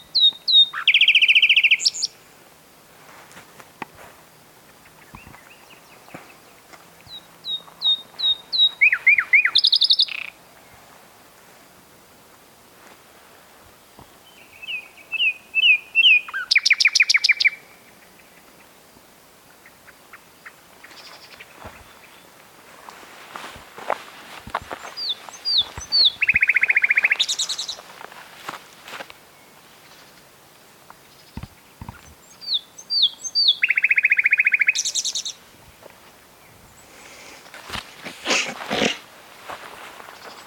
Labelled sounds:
Common Nightingale (Luscinia megarhynchos)
- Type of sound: song